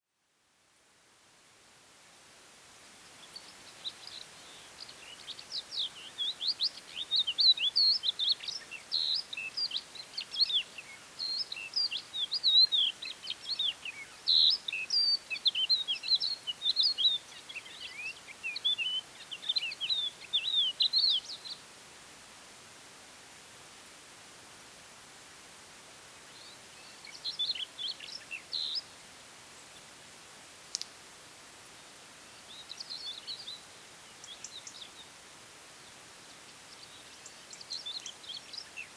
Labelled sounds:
Thekla's Lark (Galerida theklae)
- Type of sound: mimicry/imitation, song
- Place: Castro Marim, Castro Marim, Faro, Portugal
- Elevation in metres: 70
- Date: 2020-02-17 16:51
- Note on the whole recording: Recorder left to record in the garden. Recorder: Zoom H1n. Windscreen: Zoom WSU-1 Editing: Audacity (High-pass filter 2000Hz/6dB, sound normalized to -3dB)